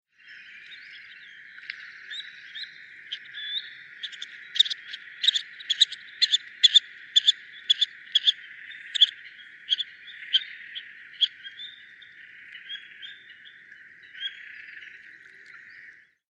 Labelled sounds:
Black-necked Grebe (Podiceps nigricollis)
- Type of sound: call
- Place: Smientenplas, Kallo, Oost-Vlaanderen, Belgium
- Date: 2008-05-04 07:20